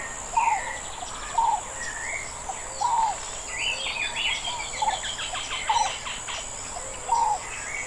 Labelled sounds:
Scaled Dove (Columbina squammata)
- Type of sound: call
- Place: Boca de Macareo, Delta Amac 20 -, Venezuela
- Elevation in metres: 60
- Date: 2003-08-04 08:30